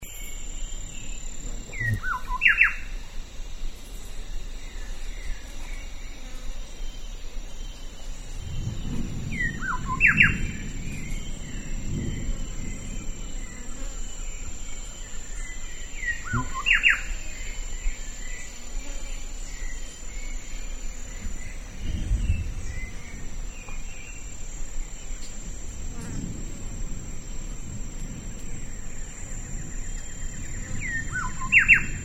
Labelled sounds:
Moustached Wren (Pheugopedius genibarbis)
- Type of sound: song
- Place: Chapada dos Guimaraes, MT, Brazil
- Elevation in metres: 640
- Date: 2008-10-28 17:31